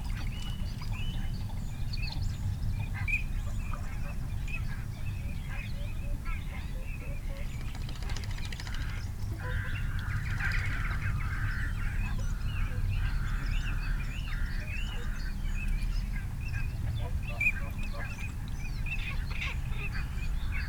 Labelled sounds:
Song Thrush (Turdus philomelos)
- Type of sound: song